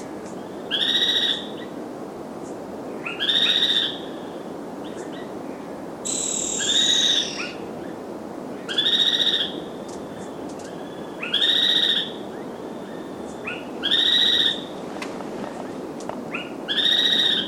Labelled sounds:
Rufous-headed Pygmy Tyrant (Pseudotriccus ruficeps)
- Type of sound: call